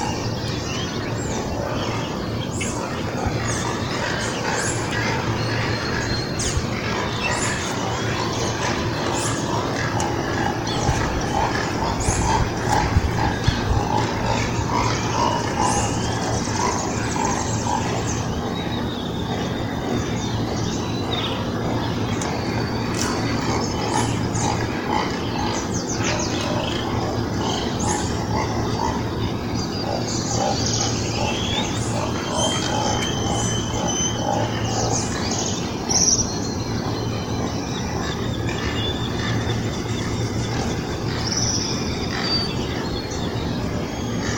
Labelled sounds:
Neotropic Cormorant (Nannopterum brasilianum)
- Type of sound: song